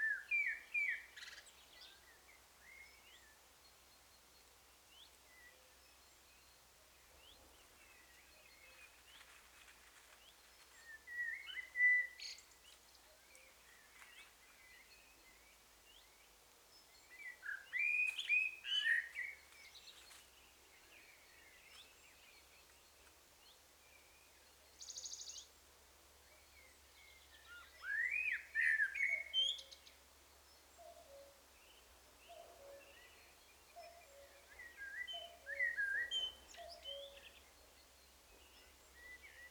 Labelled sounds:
Common Blackbird (Turdus merula)
- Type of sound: song